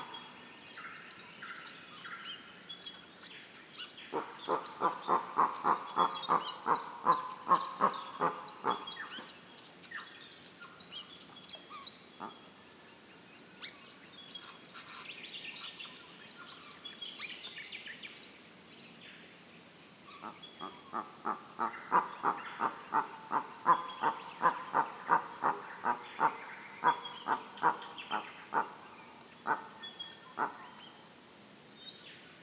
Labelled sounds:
White-necked Heron (Ardea pacifica)
- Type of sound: call